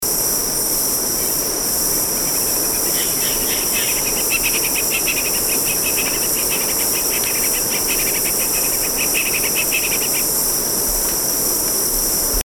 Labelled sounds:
Roadside Hawk (Rupornis magnirostris)
- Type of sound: call
- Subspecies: saturatus
- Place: Miguelito Pipeline Rd., Cochabamba dept., Bolivia
- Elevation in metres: 1700
- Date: 2019-03-16 10:17
- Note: the bird was heard in dense scrub at about 1800 m altitude